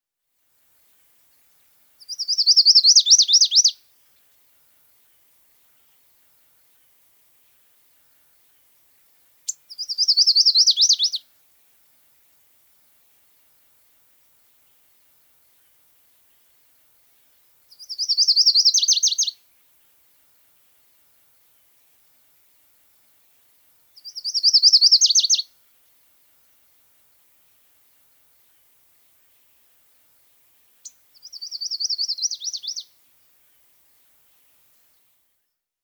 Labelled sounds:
Lucy's Warbler (Leiothlypis luciae)
- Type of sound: call, song
- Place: Patagonia Lake SP, Santa Cruz County, Arizona, United States
- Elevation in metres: 1200
- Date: 2022-05-03 05:52